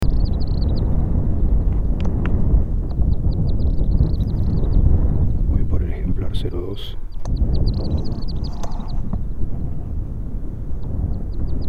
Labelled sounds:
Buff-winged Cinclodes (Cinclodes fuscus)
- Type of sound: song
- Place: Reserva 25 de Mayo (El Calafate), Santa Cruz, Argentina
- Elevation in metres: 800
- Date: 2016-12-13 00:00
- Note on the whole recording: López-Lanús (2019) Buff-winged Cinclodes. BLL493/36 (CPT)